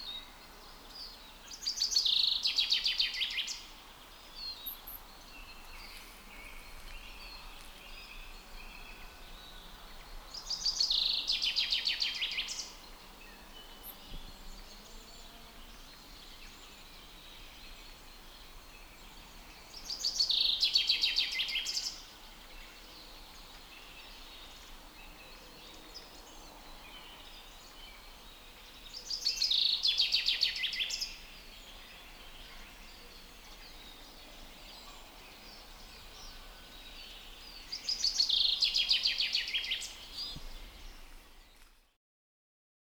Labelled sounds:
Common Chaffinch (Fringilla coelebs)
- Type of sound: song